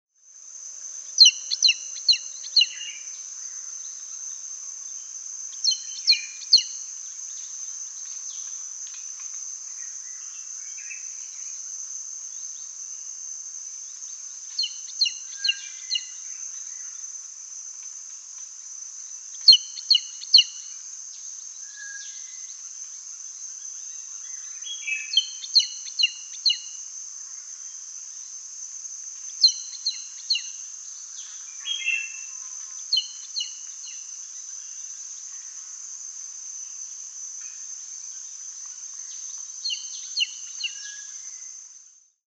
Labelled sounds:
Andaman Serpent Eagle (Spilornis elgini)
- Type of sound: call
- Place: Mount Harriet NP, South Andaman County, Andaman and Nicobar Islands, India
- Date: 2017-04-23 8:00